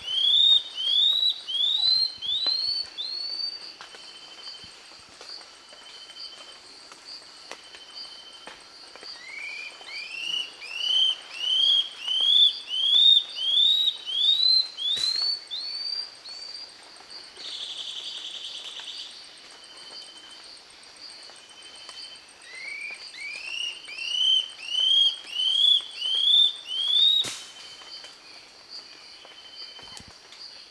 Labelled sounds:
Xingu Scale-backed Antbird (Willisornis vidua)
- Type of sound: song